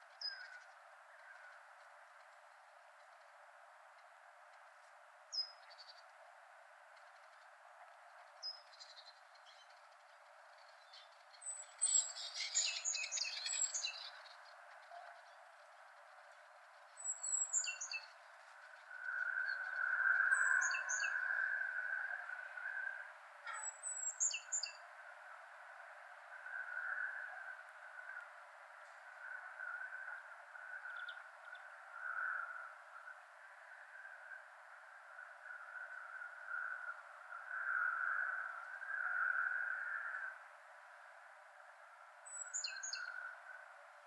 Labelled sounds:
Carrion Crow (Corvus corone)
- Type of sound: call